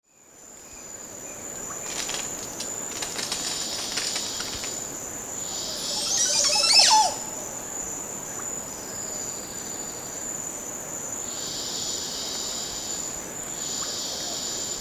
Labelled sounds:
Montezuma Oropendola (Psarocolius montezuma)
- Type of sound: call, song
- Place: Omega Tours Lodge, La Cuenca, Atlantida, Honduras
- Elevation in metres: 220
- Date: 2015-08-13 17:10
- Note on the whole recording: 2 individuals, but likely only one calling